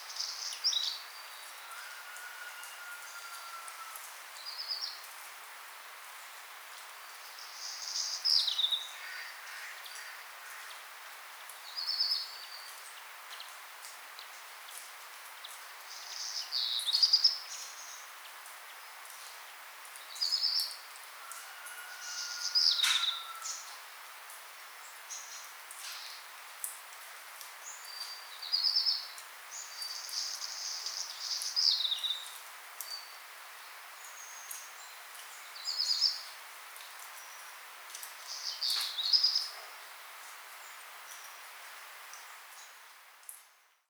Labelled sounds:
Black Redstart (Phoenicurus ochruros)
- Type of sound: song
- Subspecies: ochruros
- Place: Mestia, Samegrelo-Zemo Svaneti, Georgia
- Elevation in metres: 1400
- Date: 2021-09-28 08:30